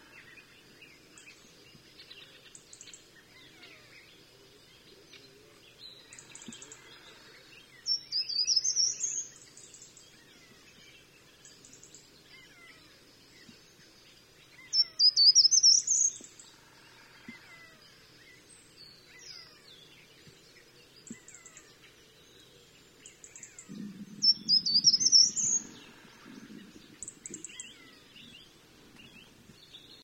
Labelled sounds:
Short-toed Treecreeper (Certhia brachydactyla)
- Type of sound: song